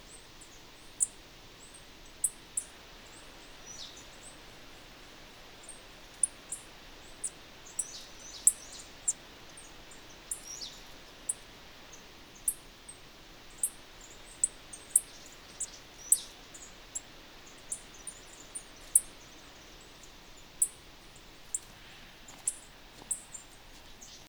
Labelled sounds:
White-browed Hemispingus (Kleinothraupis auricularis)
- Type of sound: call